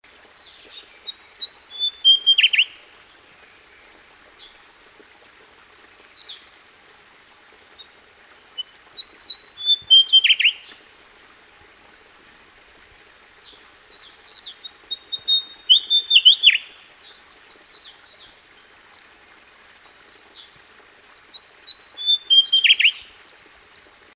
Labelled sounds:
Grey-bellied Tesia (Tesia cyaniventer)
- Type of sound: song
- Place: Lava, Darjeeling, West Bengal, India
- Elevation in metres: 2100
- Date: 2009-04-29